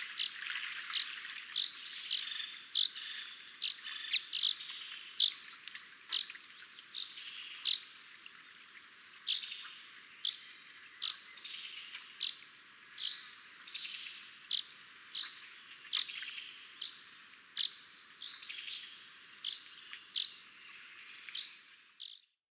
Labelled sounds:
Mangrove Swallow (Tachycineta albilinea)
- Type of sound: call